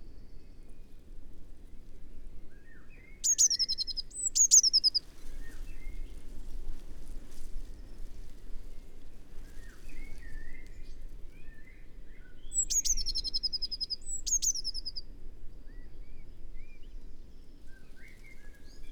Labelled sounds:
Eurasian Blue Tit (Cyanistes caeruleus)
- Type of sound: call